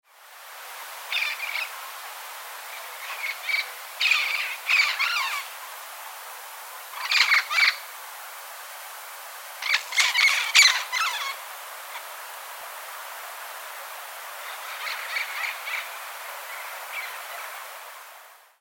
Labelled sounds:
Red-spectacled Amazon (Amazona pretrei)
- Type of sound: call
- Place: SF de Paula, Rio Grande do Sul, Brazil
- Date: 2007-05-07